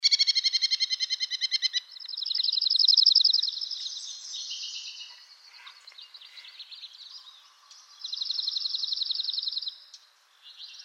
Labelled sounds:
Merlin (Falco columbarius)
- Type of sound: call
- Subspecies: suckleyi
- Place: Meziadin Lake Provincial Park, British Columbia, Canada
- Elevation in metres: 260
- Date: 2014-06-25 05:57
- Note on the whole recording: 4th recording of long series of a nesting pair; shorter calls certainly came from adults; calls that sounded like begging calls came from a bird that was not seen well but could fly and was adult sized (it is late June; could be fledged begging young); this recording: calls of adult from top of a tall tree; presumed begging calls of young off to side